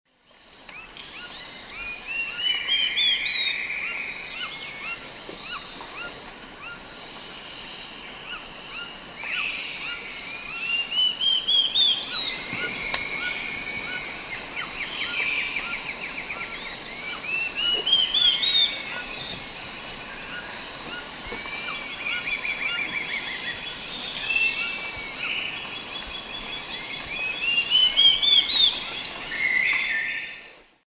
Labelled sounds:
Olivaceous Woodcreeper (Sittasomus griseicapillus)
- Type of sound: song
- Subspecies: amazonus
- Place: Sucumbíos: 'Sacha Lodge', n bank Río Napo, Ecuador
- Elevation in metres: 220